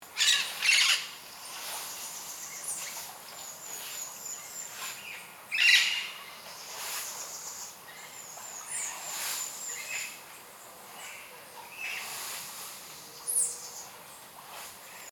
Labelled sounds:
Yellow-billed Amazon (Amazona collaria)
- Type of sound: call, flight call
- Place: Drapers, Portland Parish, Jamaica
- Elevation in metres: 130
- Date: 2022-12-19 16:00